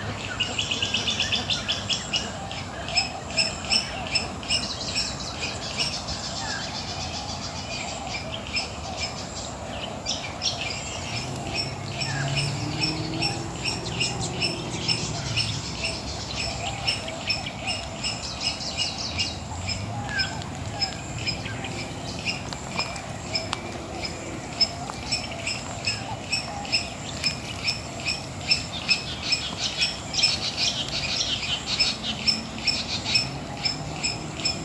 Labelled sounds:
Raja Shelduck (Radjah radjah)
- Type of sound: call